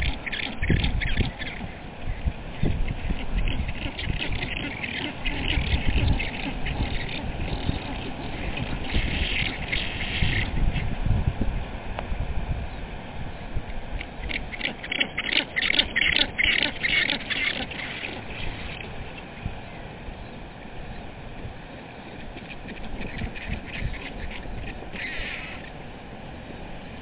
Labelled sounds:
Southern Rockhopper Penguin (Eudyptes chrysocome)
- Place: The Neck, Saunders Island, Falklands, United Kingdom
- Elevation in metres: 10
- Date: 2010-01-09